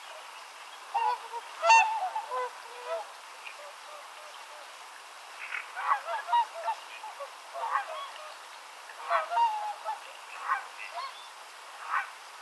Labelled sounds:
Whooper Swan (Cygnus cygnus)